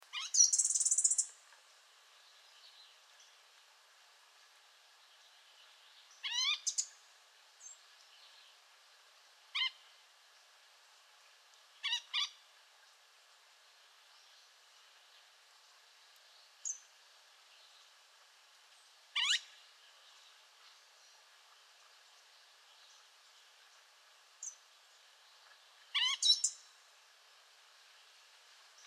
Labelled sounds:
Green-tailed Towhee (Pipilo chlorurus)
- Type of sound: call, subsong
- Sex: male
- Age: adult
- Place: San Bernardino National Wildlife Refuge, Cochise County, Arizona, United States
- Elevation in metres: 1100
- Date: 2020-09-12 09:50
- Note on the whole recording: a variety of calls and chattery song from 1-3 m up in mesquites and lower branches of cottonwoods; includes some good high twitters; migrant or wintering bird; another one nearby